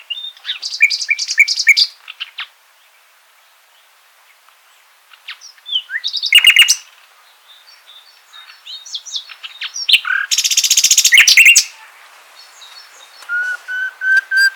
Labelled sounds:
Common Nightingale (Luscinia megarhynchos)
- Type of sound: song
- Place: Vauvert, Gard, Occitanie, France
- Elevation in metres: 0
- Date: 2017-04-17 14:00